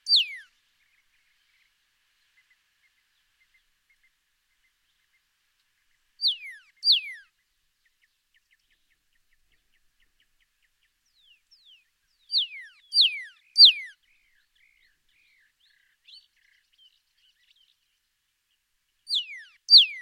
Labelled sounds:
Pyrrhuloxia (Cardinalis sinuatus)
- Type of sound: song